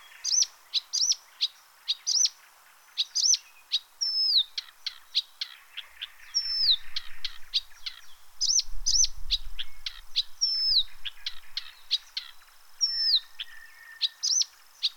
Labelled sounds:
Blyth's Reed Warbler (Acrocephalus dumetorum)